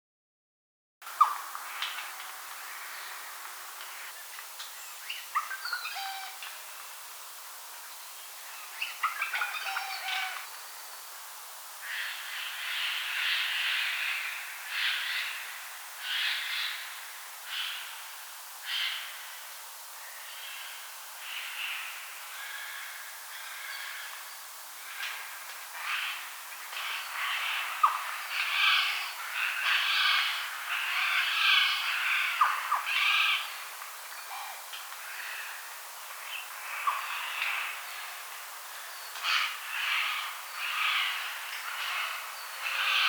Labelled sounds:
Eurasian Jay (Garrulus glandarius)
- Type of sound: aberrant, alarm call, call, song
- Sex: female, male
- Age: adult
- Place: Hagenheimer Wald Süd (near Hofstetten), Landsberg, Oberbayern, Bayern, Germany
- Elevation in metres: 700
- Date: 2021-02-07 08:54
- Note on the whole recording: at least 4 Jays, sometimes near, sometimes farer away in the trees of the forest. Very sound active, singing and calling. The lower song elements: a melodious "klong", remembering of Jackdaws and a "crowing"/"krähen" - both just at the beginning, forming twice a special motive - I never heard this. Then after typical shrieking calls, mixed with klongs, something like a "screaming crowing" (from 01:55) and again songparts with rare or strong sounds (as in 00:34 and specially from 02:10) - seem to be formed by both, Syrinx and beak. No clear border between song and calls